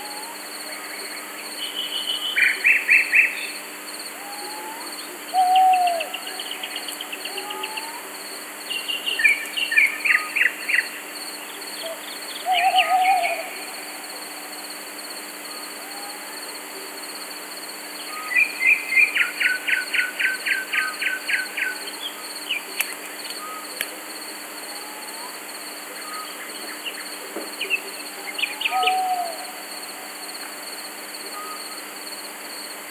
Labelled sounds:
Tawny Owl (Strix aluco)